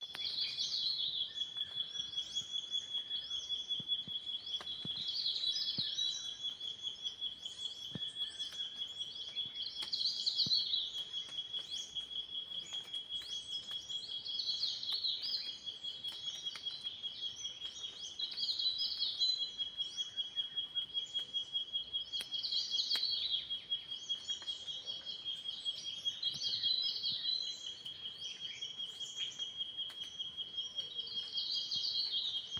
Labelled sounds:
Olive-green Camaroptera (Camaroptera chloronota)
- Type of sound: song
- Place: Minziro Forest Reserve, Missenyi, Kagera Region, Tanzania
- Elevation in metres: 1300
- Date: 2023-03-19 12:14
- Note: calling deep in the forest